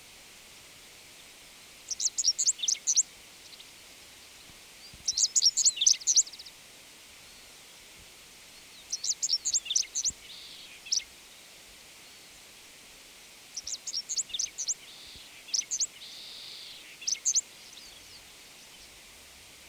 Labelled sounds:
Correndera Pipit (Anthus correndera)
- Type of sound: song